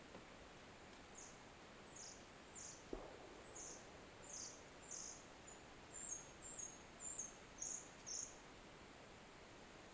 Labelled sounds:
Eurasian Treecreeper (Certhia familiaris)
- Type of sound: call
- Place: Dubrava, Brescki rajon, Brest Region, Belarus
- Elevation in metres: 160
- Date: 2021-10-11 17:57
- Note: Is it a call of Eurasian Treecreeper?